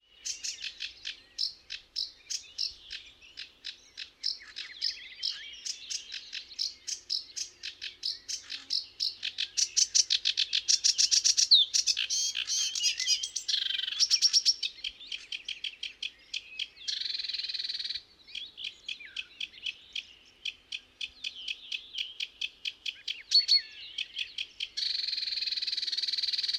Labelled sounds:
Sedge Warbler (Acrocephalus schoenobaenus)
- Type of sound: song
- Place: RC-flygfältet, Vännäs Municipality, Västerbottens län, Sweden
- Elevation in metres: 80
- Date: 2020-06-15 21:00